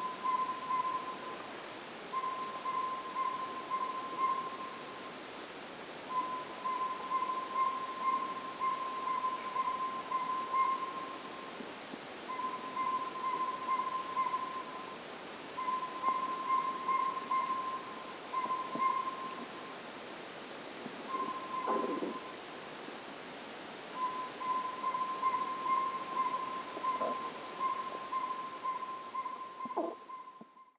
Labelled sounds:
Northern Saw-whet Owl (Aegolius acadicus)
- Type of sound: song